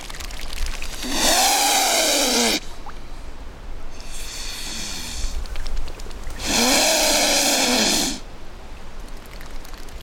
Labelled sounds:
Mute Swan (Cygnus olor)
- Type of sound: call